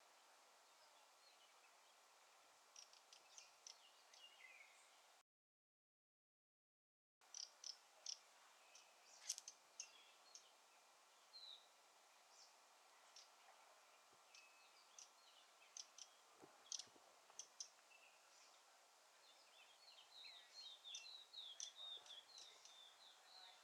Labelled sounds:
Taiga Flycatcher (Ficedula albicilla)
- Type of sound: call
- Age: adult
- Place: Vythiry (near Pookode), Wayanad, Kerala, India
- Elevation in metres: 850
- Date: 2022-01-26 10:30
- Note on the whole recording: Composite of two separate recordings. filter, noise reduction applied. dry hill side habitat with small trees. bird was found sitting ad flting around on small trees. the bird had an alert behavioru with cocked up tail and was very active